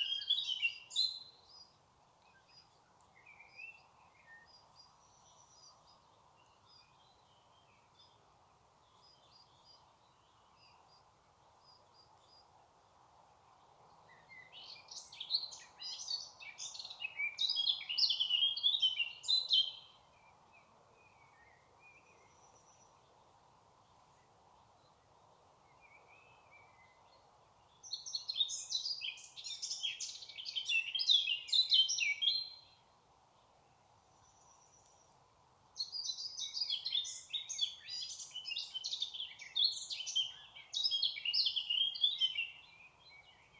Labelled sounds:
Eurasian Blackcap (Sylvia atricapilla)
- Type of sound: song